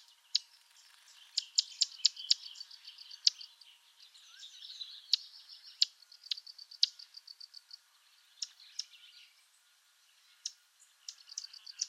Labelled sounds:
Verdin (Auriparus flaviceps)
- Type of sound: call